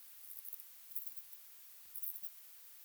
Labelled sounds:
Common Pipistrelle (Pipistrellus pipistrellus)
- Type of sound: social call
- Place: Gemeinde Schlins (near Schlins), Feldkirch, Vorarlberg, Austria
- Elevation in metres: 500
- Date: 2008-07-04 22:00
- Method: emerging from roost
- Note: Wochenstube der Zwergfledermaus Abendlicher Ausflug Rufe beim Schwärmen vor dem Quartier nach dem eigentlichen Ausflug, Einflüge und Ausflüge, Übungsflüge der Jungen